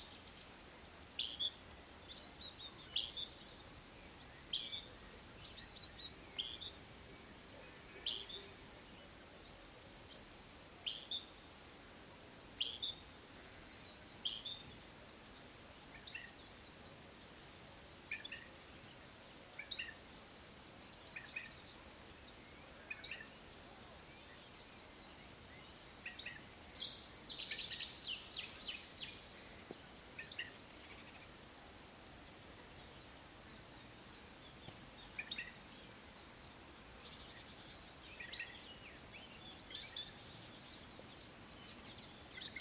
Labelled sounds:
Iberian Grey Shrike (Lanius meridionalis)
- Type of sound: song